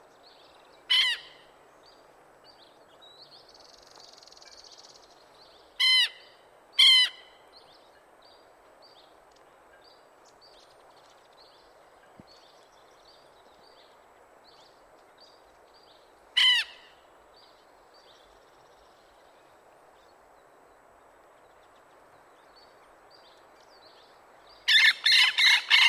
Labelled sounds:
Southern Lapwing (Vanellus chilensis)
- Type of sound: call, flight call
- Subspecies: fretensis
- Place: San Carlos de Bariloche, Bariloche, Río Negro, Argentina
- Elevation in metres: 800
- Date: 2017-11-03 07:00